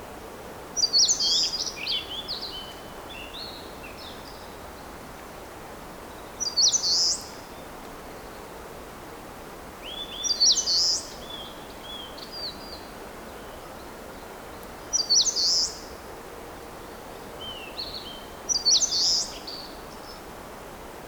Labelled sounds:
Eastern Crowned Warbler (Phylloscopus coronatus)
- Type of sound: call